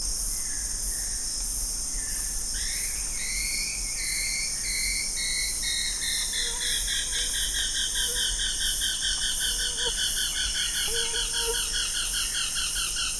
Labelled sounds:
Long-tailed Woodcreeper (Deconychura longicauda)
- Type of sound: song
- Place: Bolivia
- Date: 2006-08-25